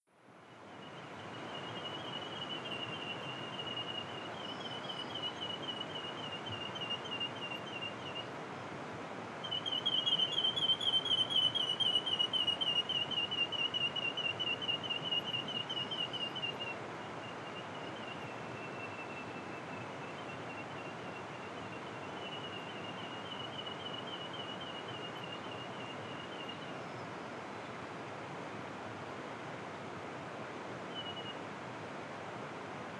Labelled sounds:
Wandering Tattler (Tringa incana)
- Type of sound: call
- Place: North Slope, Alaska, United States
- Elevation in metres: 750
- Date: 2018-06-27 03:30
- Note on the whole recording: Canning River - location imprecise. Clipped from a 1 hr ARU recording